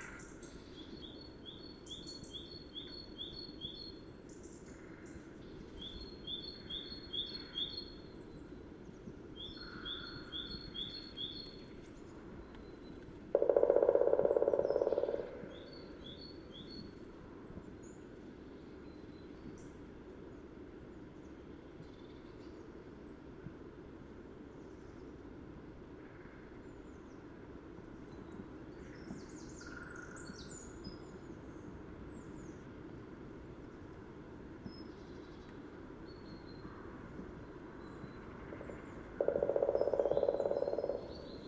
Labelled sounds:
Black Woodpecker (Dryocopus martius)
- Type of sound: drumming